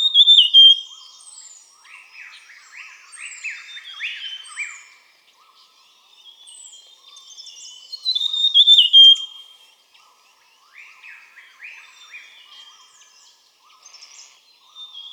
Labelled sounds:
Rufous Sibia (Heterophasia capistrata)